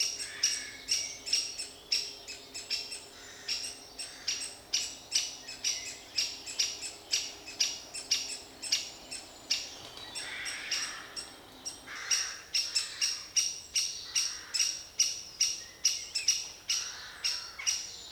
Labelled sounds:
Great Spotted Woodpecker (Dendrocopos major)